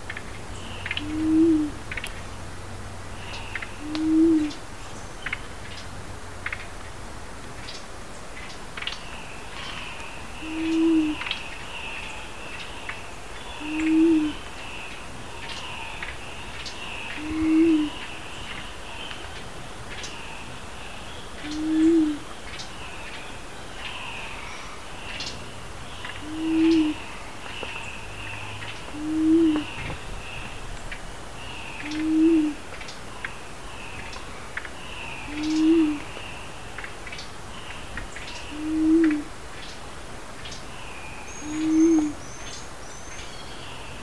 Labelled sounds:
White-throated Quail-Dove (Zentrygon frenata)
- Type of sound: song